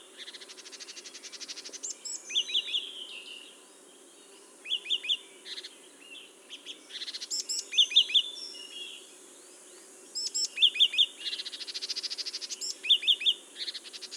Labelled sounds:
Yellow-cheeked Tit (Machlolophus spilonotus)